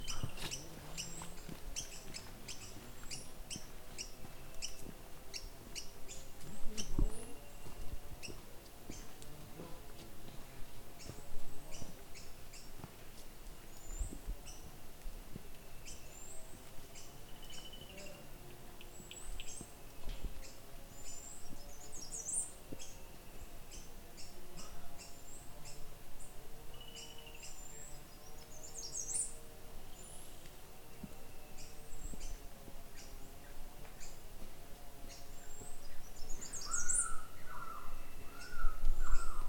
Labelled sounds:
White-lored Warbler (Myiothlypis conspicillata)
- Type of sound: song
- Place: RNA El Dorado, Sierra Nevada de Santa Marta, Magdalena., Colombia
- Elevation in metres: 2000
- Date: 2022-03-09 09:00